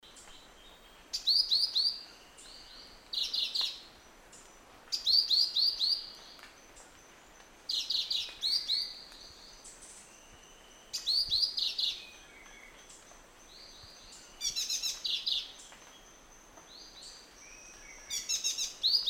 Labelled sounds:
Tawny-capped Euphonia (Euphonia anneae)
- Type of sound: call, song
- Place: Cerro Vistamares, Chagres NP, Panama
- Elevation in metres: 800
- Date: 2011-04-08
- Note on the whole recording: Quite a repertoire of songs and calls